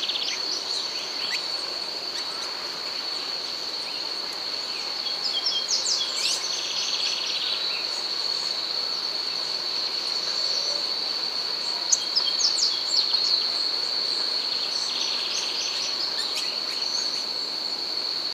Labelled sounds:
Yellow-bellied Seedeater (Sporophila nigricollis)
- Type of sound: song